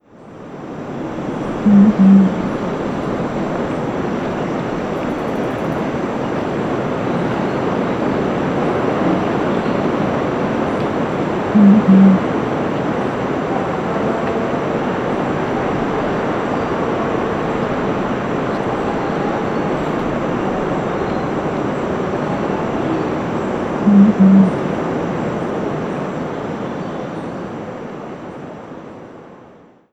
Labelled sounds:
White-bellied Imperial Pigeon (Ducula forsteni)
- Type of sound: song
- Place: Gunung Ambang, Sulawesi, Indonesia
- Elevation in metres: 1300
- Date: 2023-07-28 14:37